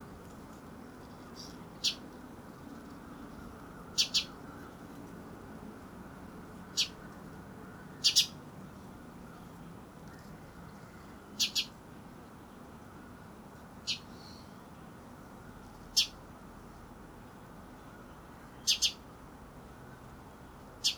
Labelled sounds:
House Sparrow (Passer domesticus)
- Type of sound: call
- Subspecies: indicus
- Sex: male
- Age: adult
- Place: Benchakitti Park (near Bangkok), Khlong Toei, Krung Thep Maha Nakhon, Thailand
- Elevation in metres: 0
- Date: 2023-12-01 12:05